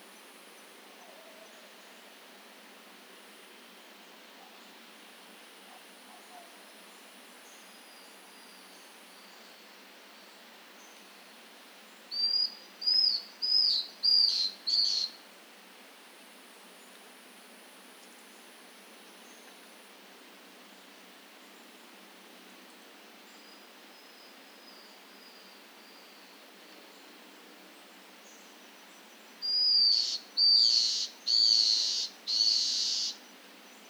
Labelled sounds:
Scaled Antbird (Drymophila squamata)